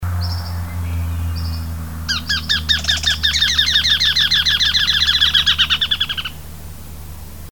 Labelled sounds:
Silvery-throated Spinetail (Synallaxis subpudica)
- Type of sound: song
- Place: Villa de Leyva (Nido Verde), Boyaca, Colombia
- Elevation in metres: 2000
- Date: 2002-06-09